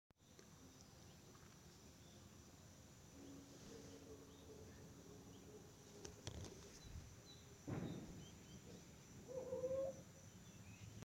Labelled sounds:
Brown Wood Owl (Strix leptogrammica)
- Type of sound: call
- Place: Bardez (near Penha de França), North Goa, Goa, India
- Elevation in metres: 40
- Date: 2018-09-16 18:20